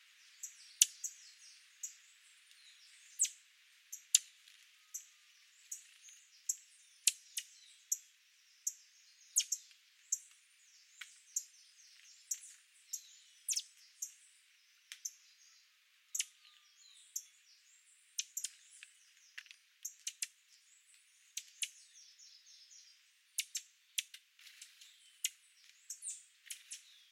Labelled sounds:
Golden Tanager (Tangara arthus)
- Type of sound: call
- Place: RNA Hormiguero de Torcoroma, Ocaña, Norte de Santander, Colombia
- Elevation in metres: 1600
- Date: 2016-12-23 08:30